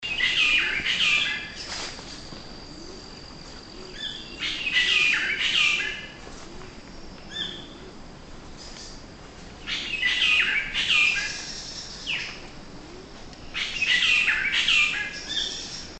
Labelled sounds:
Malia (Malia grata)
- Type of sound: call
- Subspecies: recondita
- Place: Gunung Ambang, Sulawesi, Indonesia
- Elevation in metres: 1300
- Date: 2014-10-31 06:00